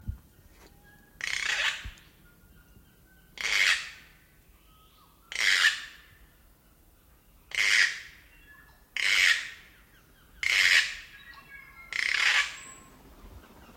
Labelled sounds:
New Zealand Kaka (Nestor meridionalis)
- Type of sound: call
- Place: Mangakino, Otorohanga District, Waikato, New Zealand
- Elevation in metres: 550
- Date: 2020-01-21 07:00